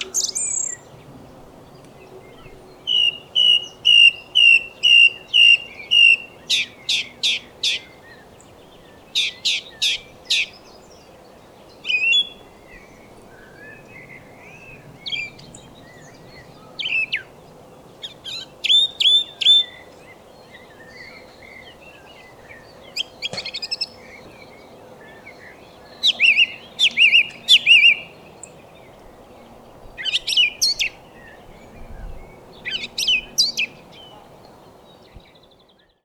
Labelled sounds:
Song Thrush (Turdus philomelos)
- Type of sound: song